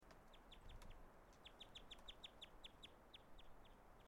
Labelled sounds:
Parrot Crossbill (Loxia pytyopsittacus)
- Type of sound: flight call
- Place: Drochaid Neithich, Strath Spè, Na Gaidhealtachd, Scotland, United Kingdom
- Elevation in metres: 220
- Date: 2019-03-08 12:15